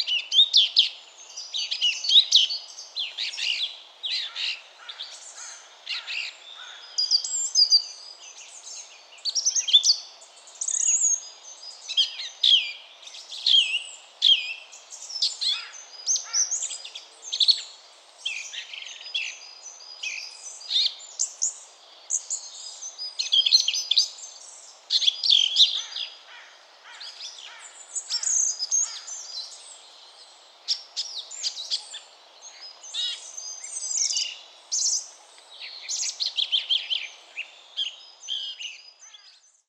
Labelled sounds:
Song Thrush (Turdus philomelos)
- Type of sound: song